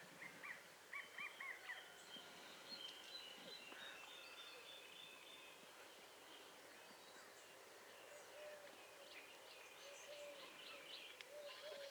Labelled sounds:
California Quail (Callipepla californica)
- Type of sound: song